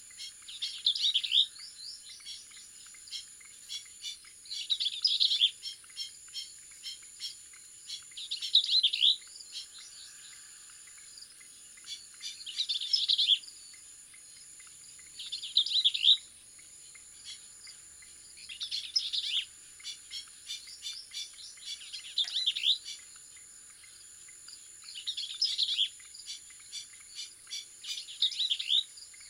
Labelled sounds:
Bell's Vireo (Vireo bellii)
- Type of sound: song
- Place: Privanzas Los Mochis Ahome, Sinaloa, Mexico
- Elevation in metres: 10
- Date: 2019-07-31 08:00